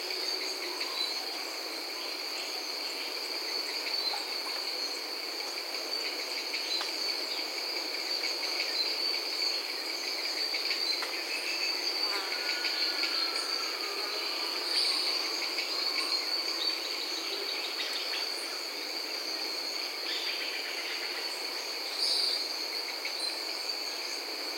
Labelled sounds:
Hispaniolan Woodpecker (Melanerpes striatus)